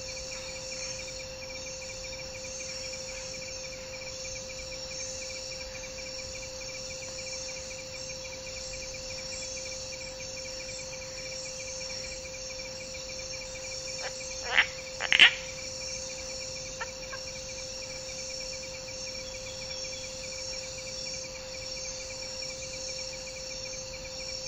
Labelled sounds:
Osteocephalus oophagus